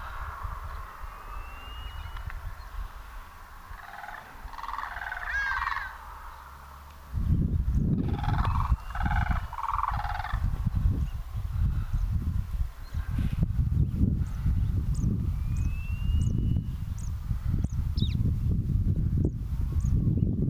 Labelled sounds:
Blue Crane (Grus paradisea)
- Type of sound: call